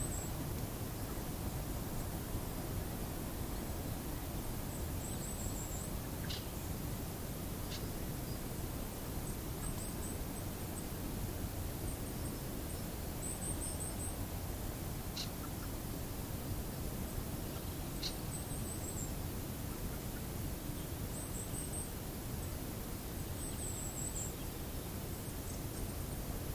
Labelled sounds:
Eurasian Reed Warbler (Acrocephalus scirpaceus)
- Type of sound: call